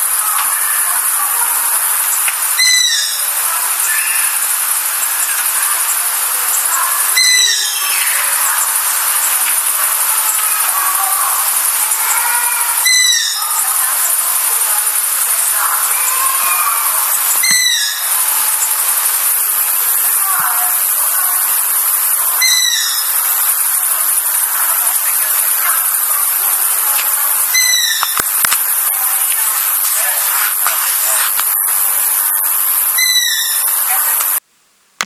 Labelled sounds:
Long-eared Owl (Asio otus)
- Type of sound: begging call